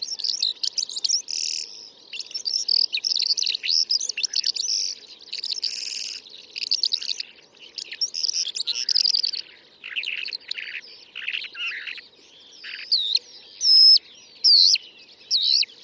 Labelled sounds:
Calandra Lark (Melanocorypha calandra)